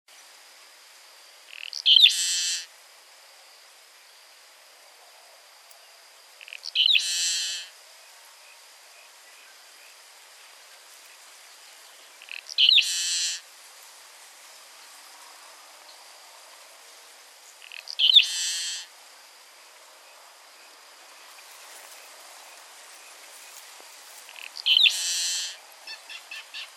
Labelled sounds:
Seaside Sparrow (Ammospiza maritima)
- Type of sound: song
- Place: Rutherford Beach Rd, Cameron Parish, LA, United States
- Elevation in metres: 0
- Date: 2008-04-12 19:00
- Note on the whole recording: Song in response to playback (from Delaware Bay) from a bird (the same as in XC152388) about 1m up in tidal Spartina marsh. Some wind. At about 0:57 are calls from another individual